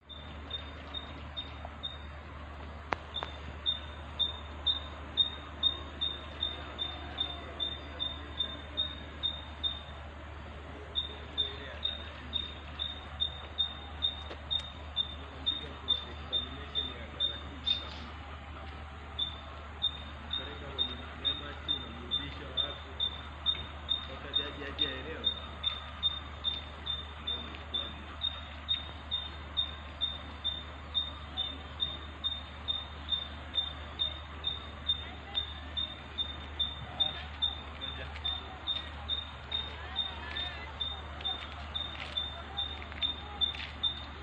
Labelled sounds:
Olive Sunbird (Cyanomitra olivacea)
- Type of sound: call
- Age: adult
- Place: Danish Forest, Arusha, Tanzania
- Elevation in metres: 1200
- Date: 2022-02-09 16:48